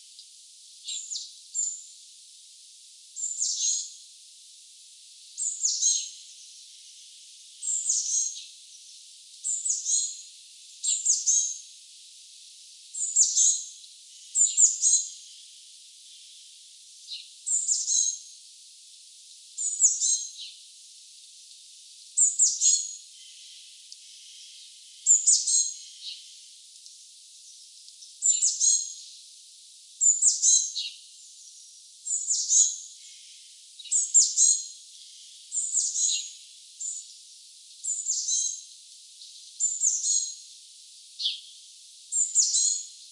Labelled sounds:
Eurasian Blue Tit (Cyanistes caeruleus)
- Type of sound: call